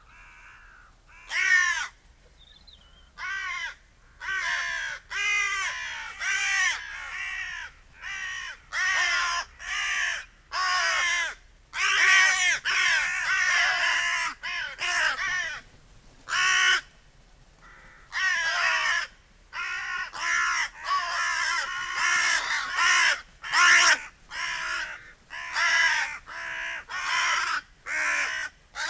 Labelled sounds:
Carrion Crow (Corvus corone)